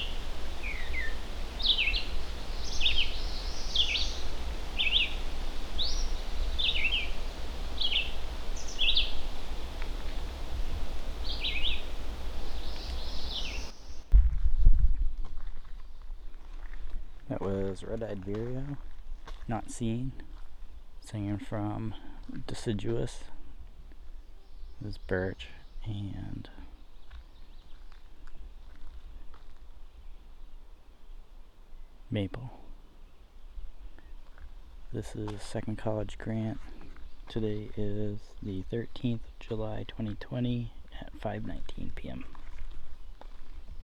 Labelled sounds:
Red-eyed Vireo (Vireo olivaceus)
- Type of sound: song